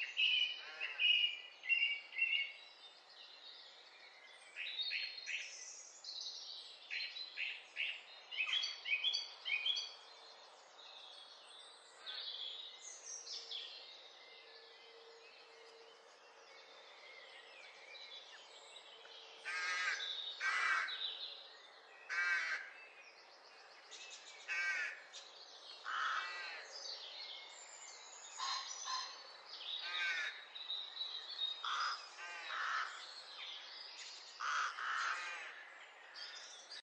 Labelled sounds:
Rook (Corvus frugilegus)
- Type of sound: call